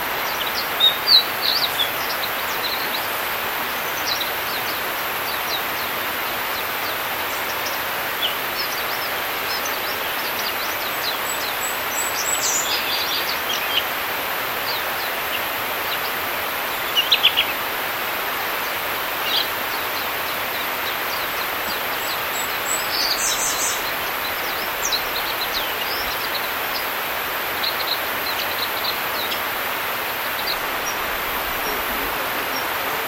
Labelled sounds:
Daurian Redstart (Phoenicurus auroreus)
- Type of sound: song
- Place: Lulang, Xizang, China
- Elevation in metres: 2900
- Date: 2014-07-15 11:30
- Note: subsong?